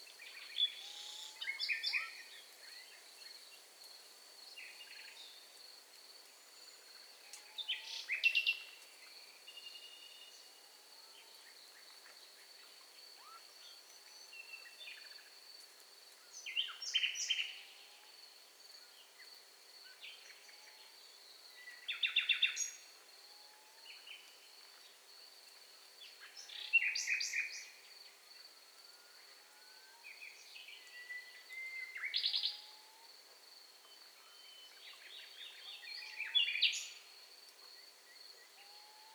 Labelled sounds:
Common Nightingale (Luscinia megarhynchos)